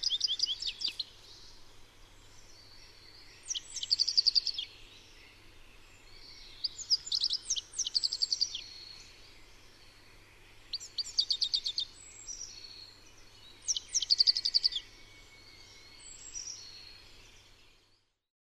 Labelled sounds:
European Goldfinch (Carduelis carduelis)
- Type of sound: song